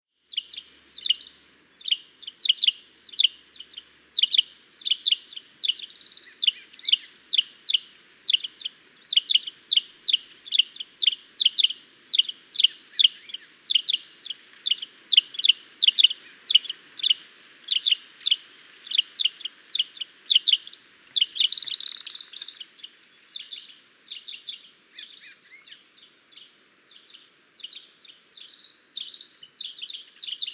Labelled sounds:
Long-tailed Silky-flycatcher (Ptiliogonys caudatus)
- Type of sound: call
- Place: Providencia road, Cerro de la Muerte, San José, Costa Rica
- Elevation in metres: 2700
- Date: 2010-03-18 16:20